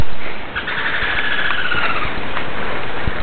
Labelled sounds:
Sepia-capped Flycatcher (Leptopogon amaurocephalus)
- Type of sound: alarm call
- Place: Betulia, Santander, Colombia
- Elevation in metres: 180
- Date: 2016-02-26 08:00
- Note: Heard on understory in forest edge of lowland evergreen rain forest. Recording distance was 15 meters